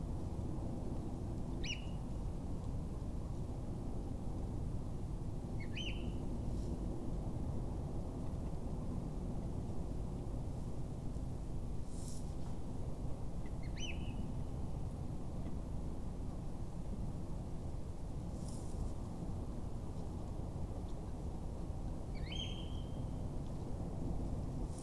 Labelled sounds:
Eurasian Oystercatcher (Haematopus ostralegus)
- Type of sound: nocturnal flight call
- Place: Great Britain (near Rosemarkie), Highland Council, Scotland, United Kingdom
- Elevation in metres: 180
- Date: 2021-05-11 00:00